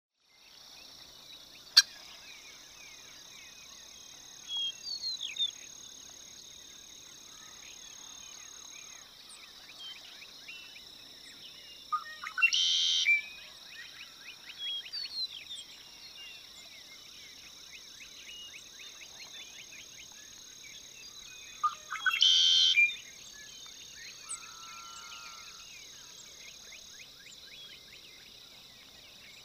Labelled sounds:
Red-winged Blackbird (Agelaius phoeniceus)
- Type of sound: call, song
- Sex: male
- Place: River Lakes Conservation Area near Viera, Brevard Co, Florida, United States
- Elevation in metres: 0
- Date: 2018-04-27 07:29